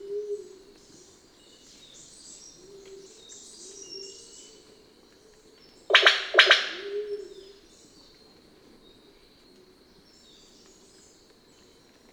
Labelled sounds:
Black Sicklebill (Epimachus fastosus)